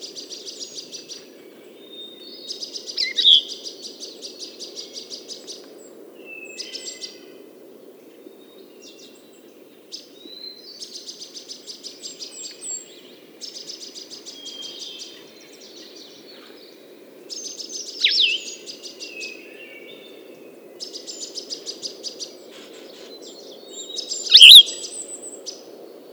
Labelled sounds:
Cassin's Vireo (Vireo cassinii)
- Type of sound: song